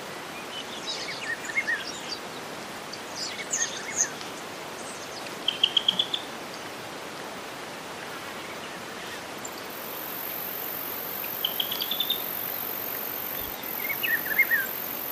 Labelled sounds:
Pearly-vented Tody-Tyrant (Hemitriccus margaritaceiventer)
- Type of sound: song
- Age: adult
- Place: Santa Rita do Novo Destino, Goiás, Chácara Jayrson, Brazil
- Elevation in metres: 500
- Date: 2021-09-08 9:24